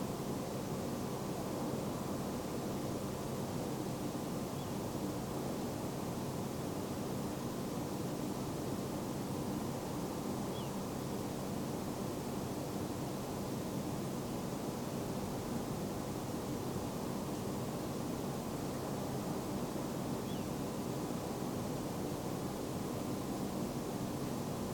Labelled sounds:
Little Ringed Plover (Charadrius dubius)
- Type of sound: nocturnal flight call
- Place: Moeskroen, Henegouwen, Waals Gewest, Belgium
- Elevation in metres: 30
- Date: 2020-05-13 00:52